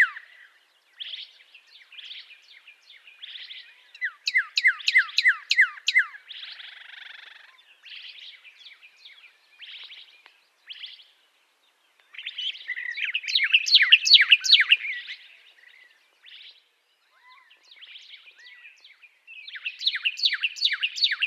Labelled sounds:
Pyrrhuloxia (Cardinalis sinuatus)
- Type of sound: song